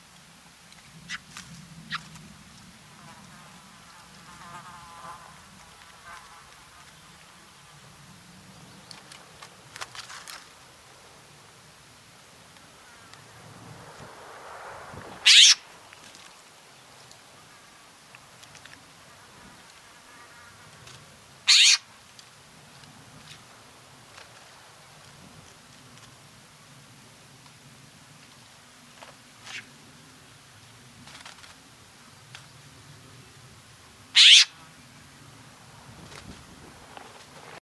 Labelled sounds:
Woodhouse's Scrub Jay (Aphelocoma woodhouseii)
- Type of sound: call, rattle call
- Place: Camp Bonanza Road, Clark County, Nevada, United States
- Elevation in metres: 2200
- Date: 2018-05-10 10:30